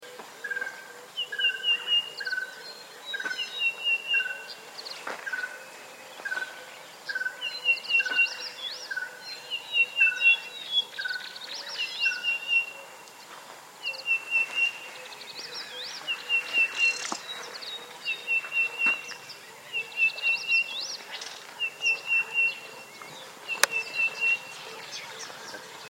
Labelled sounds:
Western Black-headed Batis (Batis erlangeri)
- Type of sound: song
- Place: Queen Elizabeth National Park, Bushenyi, Western Region, Uganda
- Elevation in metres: 950
- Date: 2014-01-26